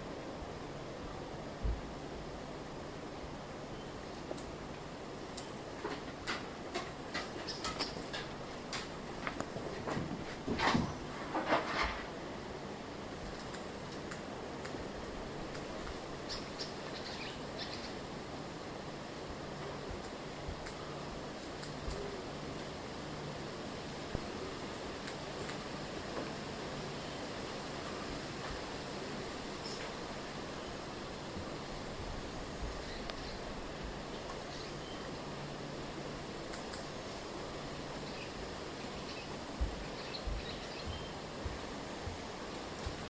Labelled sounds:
White-eared Monarch (Carterornis leucotis)
- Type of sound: call